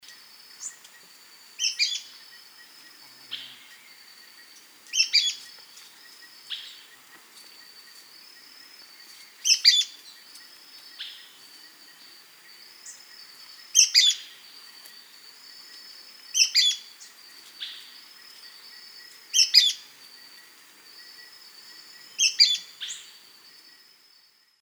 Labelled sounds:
Sooty-fronted Spinetail (Synallaxis frontalis)
- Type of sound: song
- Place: Lençois, Bahia. Road to Remanso, Brazil
- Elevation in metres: 400
- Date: 2001-11-20 05:55